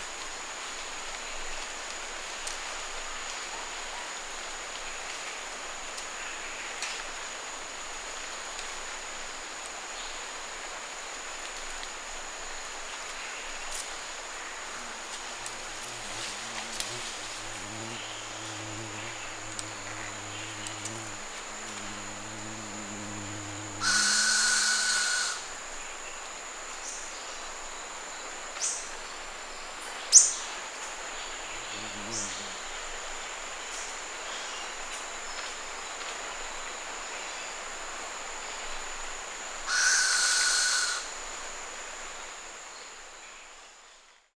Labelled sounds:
Yellow-throated Woodpecker (Piculus flavigula)
- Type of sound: canto